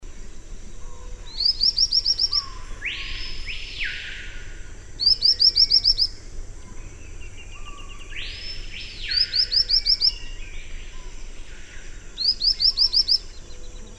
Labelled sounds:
White-lored Tyrannulet (Ornithion inerme)
- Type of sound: song
- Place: Cristalino Jungle Lodge, MT, Brazil
- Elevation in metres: 260
- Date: 2003-12-03 07:18